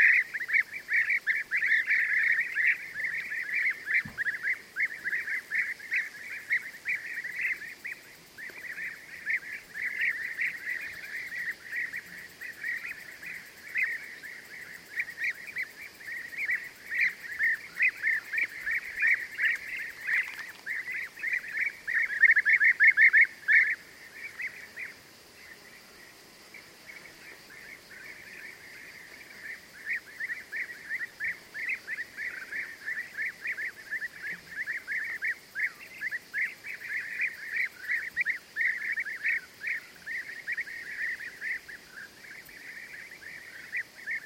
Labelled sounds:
European Bee-eater (Merops apiaster)
- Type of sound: flight call